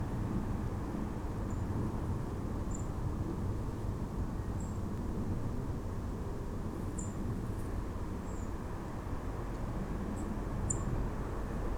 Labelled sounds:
Song Thrush (Turdus philomelos)
- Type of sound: flight call, nocturnal flight call
- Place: Great Britain (near Winchester), Hampshire, England, United Kingdom
- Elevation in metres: 40
- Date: 2020-10-11 23:14